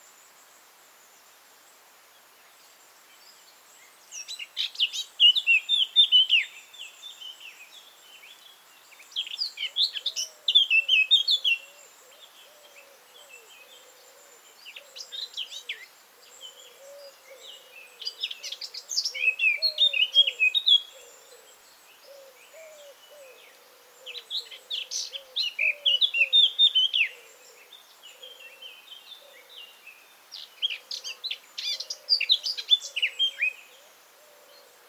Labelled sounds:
Eurasian Blackcap (Sylvia atricapilla)
- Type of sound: song
- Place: Córdoba, Córdoba, Andalucía, Spain
- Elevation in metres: 130
- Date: 2019-05-30